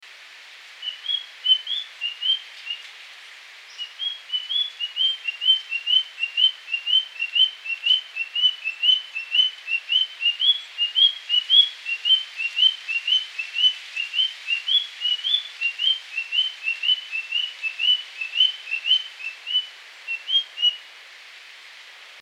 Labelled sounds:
White-starred Robin (Pogonocichla stellata)
- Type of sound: call
- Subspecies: orientalis
- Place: Magamba Forest, Mazumbai Forest Reserve, Tanga, Tanzania
- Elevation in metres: 1700
- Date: 2017-10-22 13:11